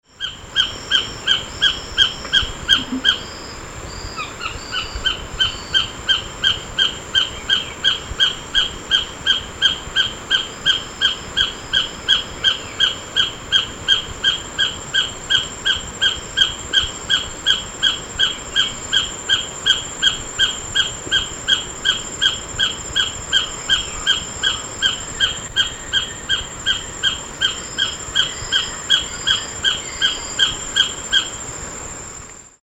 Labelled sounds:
Choco Tapaculo (Scytalopus chocoensis)
- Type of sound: song
- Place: Esmeraldas: 18.5 road km NNW Alto Tambo, Ecuador
- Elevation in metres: 450
- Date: 1992-02-14 06:45